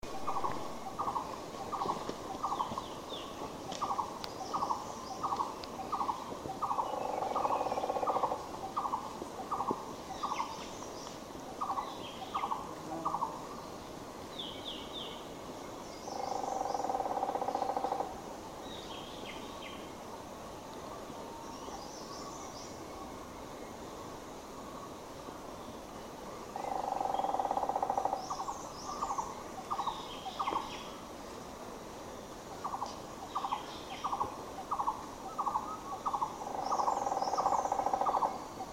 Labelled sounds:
Pale-headed Woodpecker (Gecinulus grantia)
- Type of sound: call, drumming
- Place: Sessni, India
- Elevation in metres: 550
- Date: 2018-05-02 13:30
- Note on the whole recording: Surprisingly loud drumming in the bamboo